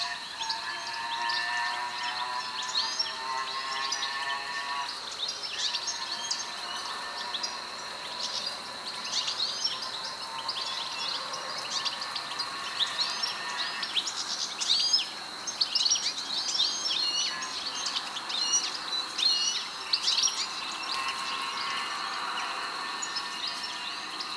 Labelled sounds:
European Goldfinch (Carduelis carduelis)
- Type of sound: alarm call, call, song
- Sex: male
- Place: Santiago (near Tavira), Tavira, Faro, Portugal
- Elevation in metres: 10
- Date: 2019-02-25 17:42